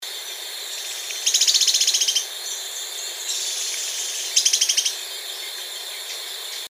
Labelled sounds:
Mottle-cheeked Tyrannulet (Phylloscartes ventralis)
- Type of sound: song
- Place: Trilha do Tanque Grande, Brazil
- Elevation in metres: 1300
- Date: 2021-01-07 07:00